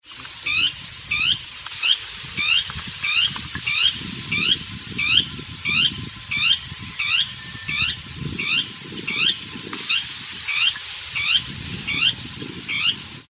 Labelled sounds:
Dusky Tapaculo (Scytalopus fuscus)
- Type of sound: song
- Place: Pichilemu, Cardenal Caro, O'Higgins, Chile
- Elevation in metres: 10
- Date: 2019-07-24 10:00